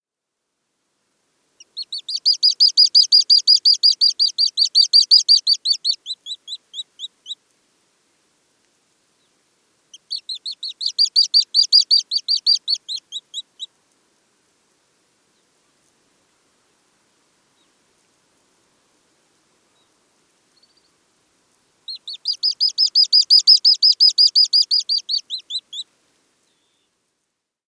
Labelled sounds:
Little Stint (Calidris minuta)
- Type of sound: song
- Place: Tana kommune, Finnmark, Norway
- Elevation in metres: 0
- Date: 2017-06-23 17:00